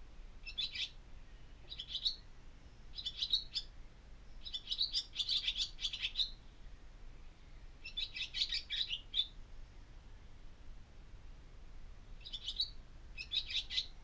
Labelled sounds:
Barn Swallow (Hirundo rustica)